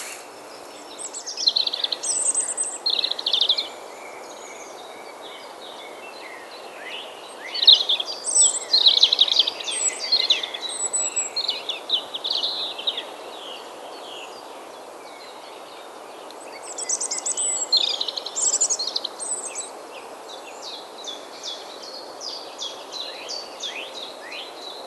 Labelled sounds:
European Robin (Erithacus rubecula)
- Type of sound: song